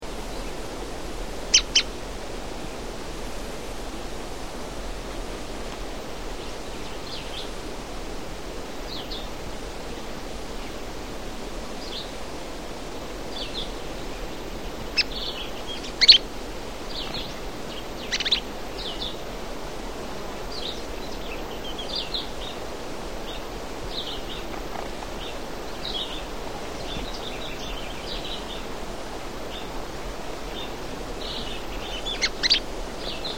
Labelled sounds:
Mouse-colored Tyrannulet (Phaeomyias murina)
- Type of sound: call
- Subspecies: wagae
- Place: Along road down to the Río Khatu; near Inquisivi, La Paz, Bolivia
- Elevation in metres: 2050
- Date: 1994-01-28 8:00
- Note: Others in background